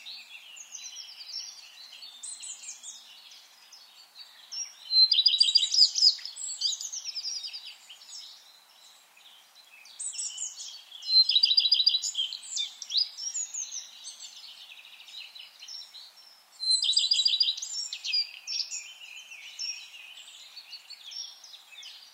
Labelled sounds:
Common Redstart (Phoenicurus phoenicurus)
- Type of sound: song